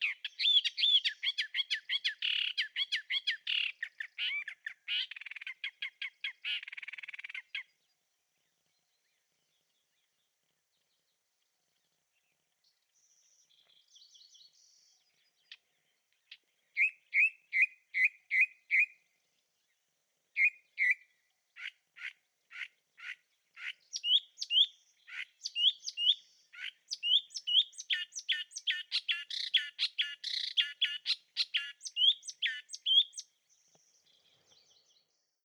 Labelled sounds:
Thick-billed Warbler (Arundinax aedon)
- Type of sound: song